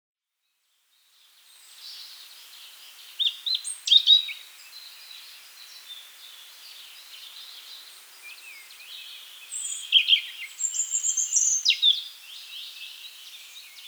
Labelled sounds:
European Robin (Erithacus rubecula)
- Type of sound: song
- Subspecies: rubecula
- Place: Ifrane NP, Morocco
- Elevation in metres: 1750
- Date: 2014-03-12 8:00
- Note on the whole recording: Heavy trafic noise reduction. Three individuals singing against each other